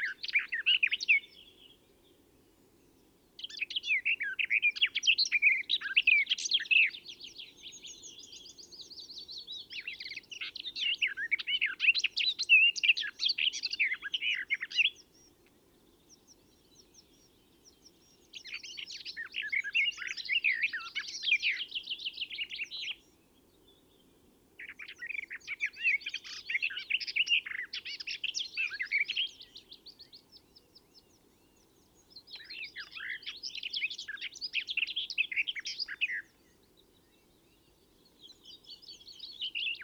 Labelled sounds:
Garden Warbler (Sylvia borin)
- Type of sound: song